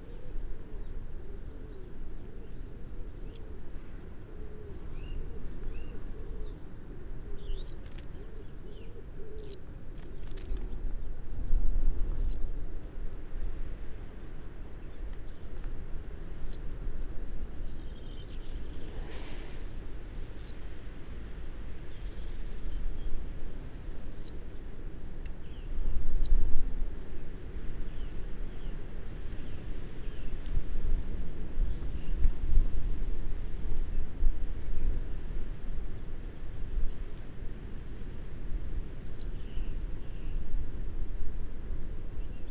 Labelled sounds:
Great Tit (Parus major)
- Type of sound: call